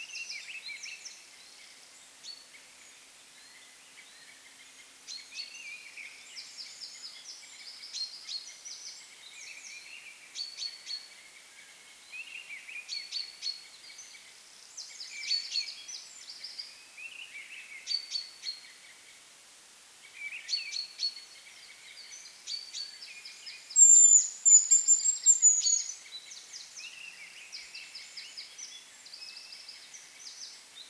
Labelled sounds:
Hazel Grouse (Tetrastes bonasia)
- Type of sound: song